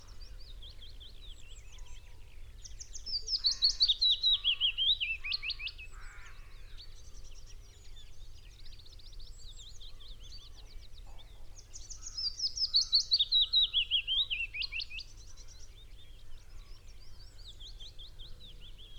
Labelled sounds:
Willow Warbler (Phylloscopus trochilus)
- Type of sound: song
- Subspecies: trochilus
- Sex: male
- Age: adult
- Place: Ryedale District (near Helperthorpe), North Yorkshire, England, United Kingdom
- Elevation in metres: 80
- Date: 2020-04-25 06:14